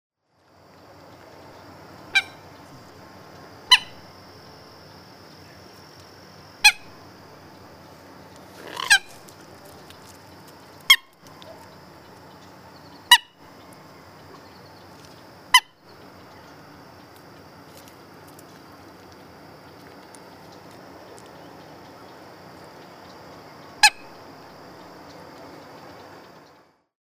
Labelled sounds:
Common Gallinule (Gallinula galeata)
- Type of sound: call
- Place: South Padre Is, Birding and Nature Center, Cameron County, Texas, United States
- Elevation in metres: 0
- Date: 2017-12-13 13:20